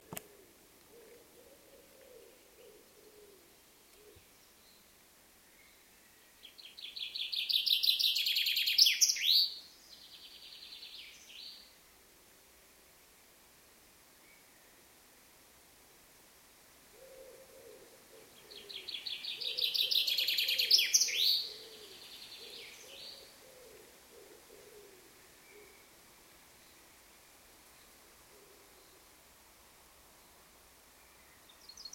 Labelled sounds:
Common Chaffinch (Fringilla coelebs)
- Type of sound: song
- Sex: male
- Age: adult
- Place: Arrondissement de Poitiers (near Quinçay), Vienne, Nouvelle-Aquitaine, France
- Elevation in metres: 130
- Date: 2011-06-15 20:00